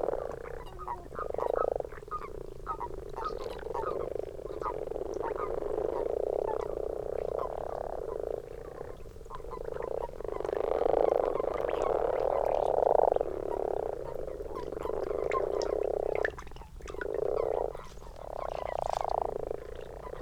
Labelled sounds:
Common Frog (Rana temporaria)
- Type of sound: advertisement call